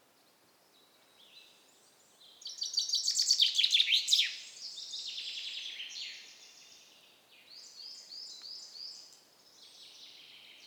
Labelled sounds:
Common Chaffinch (Fringilla coelebs)
- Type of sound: song